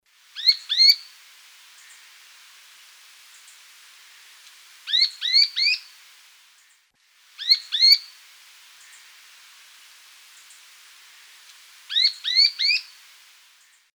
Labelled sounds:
Rufous Spinetail (Synallaxis unirufa)
- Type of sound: song
- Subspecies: unirufa
- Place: Santo Domingo: Chiriboga road at 1800-1900 m, Ecuador
- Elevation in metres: 1900